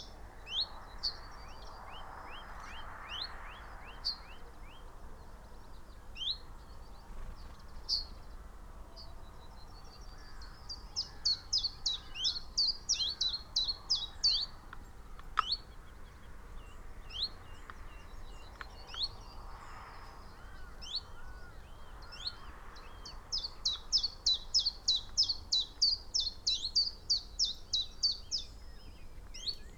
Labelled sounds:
Common Chiffchaff (Phylloscopus collybita)